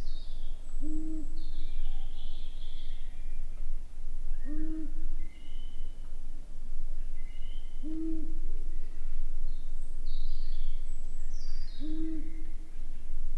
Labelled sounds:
Long-eared Owl (Asio otus)
- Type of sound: song